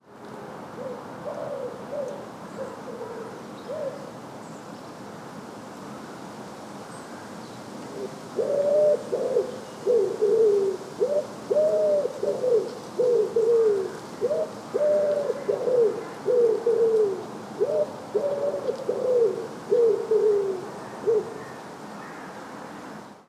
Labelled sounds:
Common Wood Pigeon (Columba palumbus)
- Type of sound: song
- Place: Frankfurt am Main, Darmstadt, Hessen, Germany
- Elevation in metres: 110
- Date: 2020-12-25 08:00